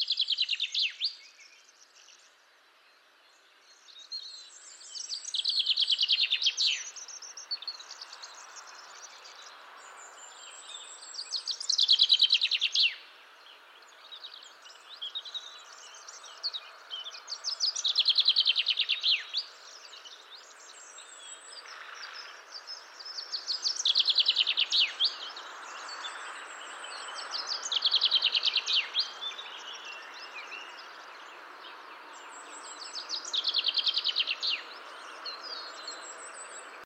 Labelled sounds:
Common Chaffinch (Fringilla coelebs)
- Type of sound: song